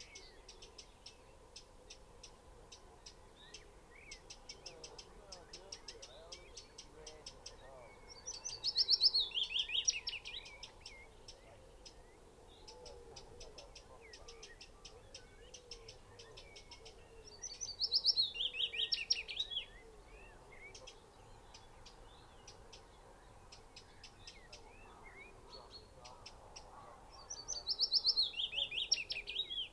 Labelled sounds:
Willow Warbler (Phylloscopus trochilus)
- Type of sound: song